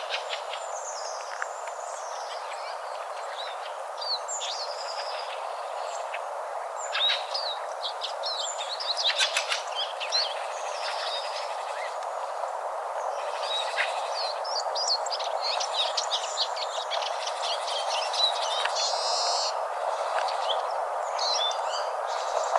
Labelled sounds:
Fieldfare (Turdus pilaris)
- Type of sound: song